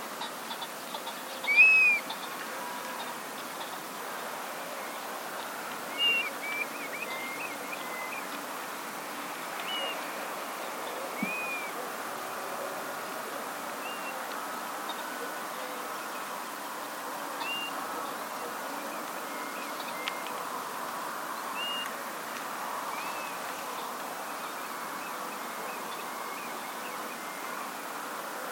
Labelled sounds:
European Golden Plover (Pluvialis apricaria)
- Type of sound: call, flight call, song
- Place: Zwevegem, West-Vlaanderen, Vlaanderen, Belgium
- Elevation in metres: 60
- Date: 2015-08-21 07:00